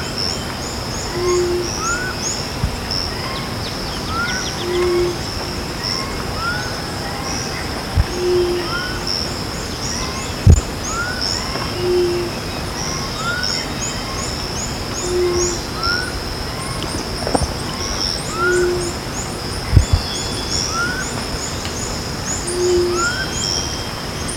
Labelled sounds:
White-faced Nunbird (Hapaloptila castanea)
- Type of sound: song